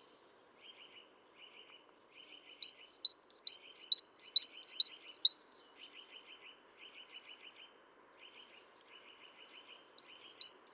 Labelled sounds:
Great Tit (Parus major)
- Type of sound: song